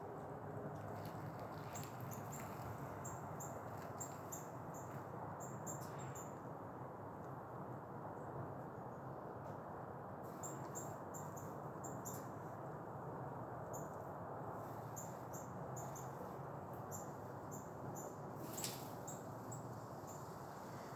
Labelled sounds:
Eurasian Nuthatch (Sitta europaea)
- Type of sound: call
- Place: Chitose, Hokkaido, Japan
- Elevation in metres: 40
- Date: 2023-11-04 06:30